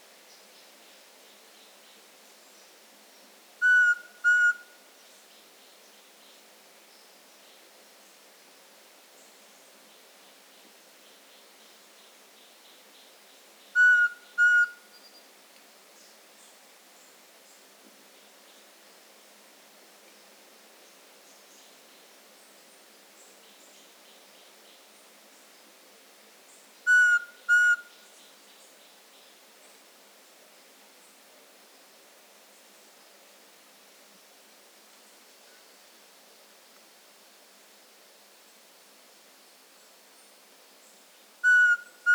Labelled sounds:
East Brazilian Pygmy Owl (Glaucidium minutissimum)
- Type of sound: song